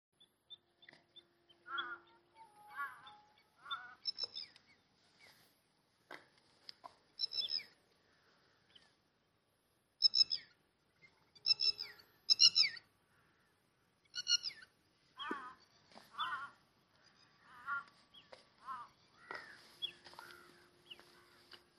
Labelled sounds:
Black-headed Ibis (Threskiornis melanocephalus)
- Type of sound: alarm call
- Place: Pimprisekam, Jalgaon, Maharashtra, India
- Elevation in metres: 190
- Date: 2017-03-04 08:58